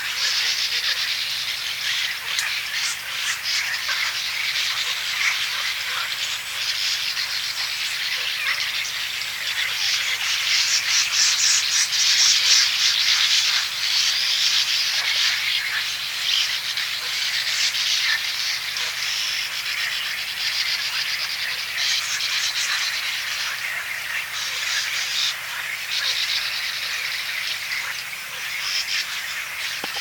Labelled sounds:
Common Starling (Sturnus vulgaris)
- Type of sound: call